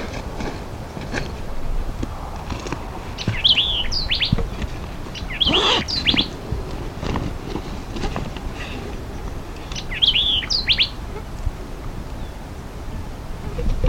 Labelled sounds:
White-eyed Vireo (Vireo griseus)
- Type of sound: song